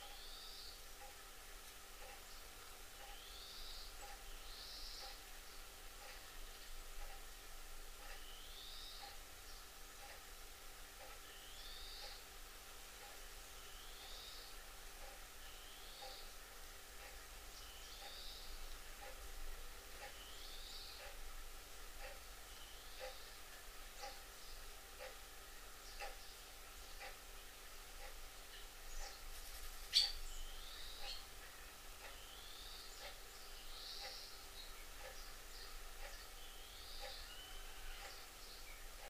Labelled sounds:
Barn Swallow (Hirundo rustica)